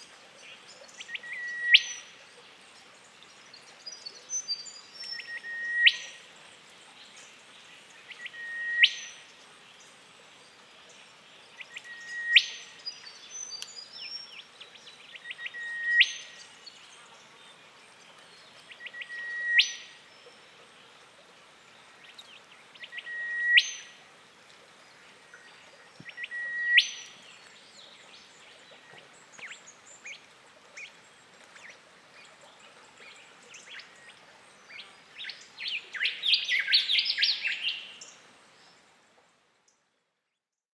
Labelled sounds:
Rufous Whistler (Pachycephala rufiventris)